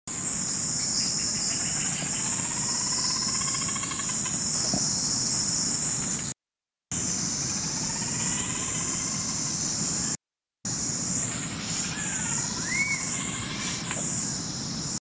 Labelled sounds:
Peruvian Recurvebill (Syndactyla ucayalae)
- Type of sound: song
- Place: tambopata jungle lodge, Peru
- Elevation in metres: 200